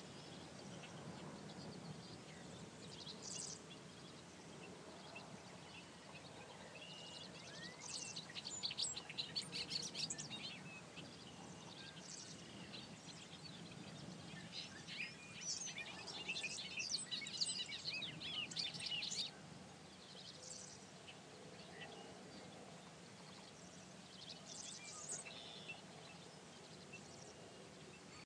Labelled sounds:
Bobolink (Dolichonyx oryzivorus)
- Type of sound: song